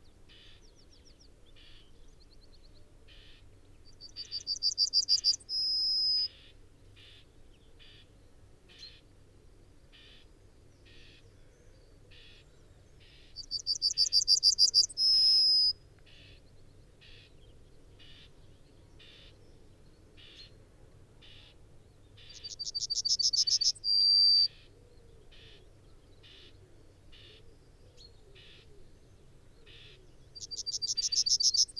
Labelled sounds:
Yellowhammer (Emberiza citrinella)
- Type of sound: song